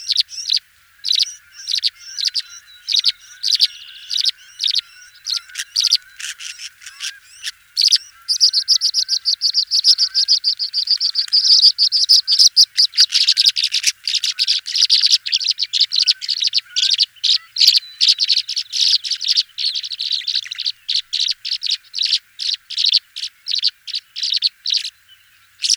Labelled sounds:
Tree Swallow (Tachycineta bicolor)
- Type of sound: song